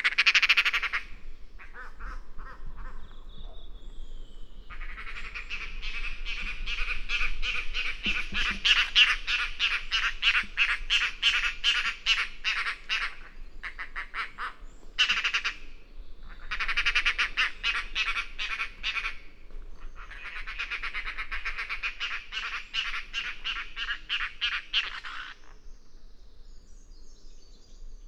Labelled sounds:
Broad-billed Roller (Eurystomus glaucurus)
- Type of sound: song